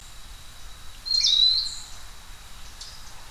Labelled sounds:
Forest Elaenia (Myiopagis gaimardii)
- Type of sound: call
- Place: Chapada dos Guimaraes, Mato Grosso, Brazil
- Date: 2005-07-19 15:00
- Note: ID certainty 100%. (Archiv. tape 371 side B track 6 seq. A)